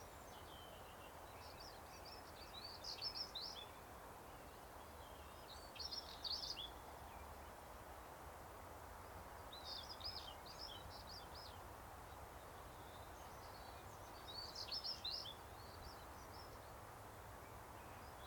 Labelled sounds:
European Stonechat (Saxicola rubicola)
- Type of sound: song